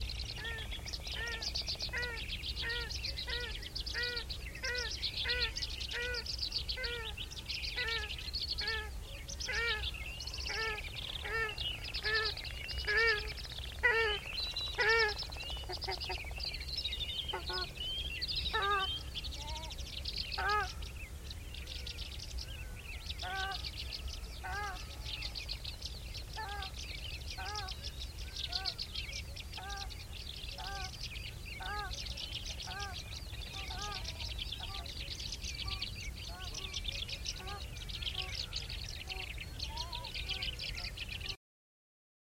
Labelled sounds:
South African Shelduck (Tadorna cana)
- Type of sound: call
- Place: Emthanjeni Local Municipality, Bo-Karoo, Northern Cape, South Africa
- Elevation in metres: 1300
- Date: 2020-10-19 06:00
- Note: Lots of sheep in background